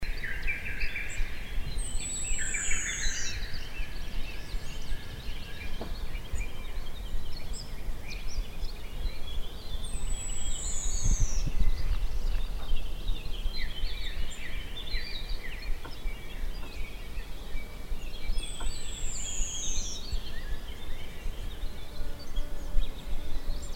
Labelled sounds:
Hume's Leaf Warbler (Phylloscopus humei)
- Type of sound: song
- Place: Guancen Mountains in Wuzhai, Xinzhou Shi, Shanxi Sheng, China
- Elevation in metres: 2300
- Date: 2022-06-17 07:30